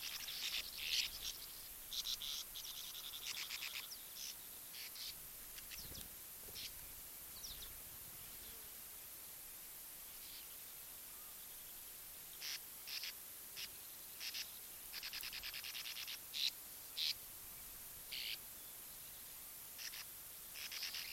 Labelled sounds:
Sand Martin (Riparia riparia)